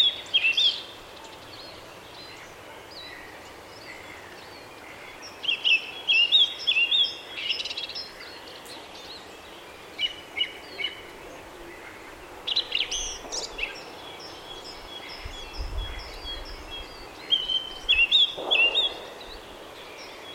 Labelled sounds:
Song Thrush (Turdus philomelos)
- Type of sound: song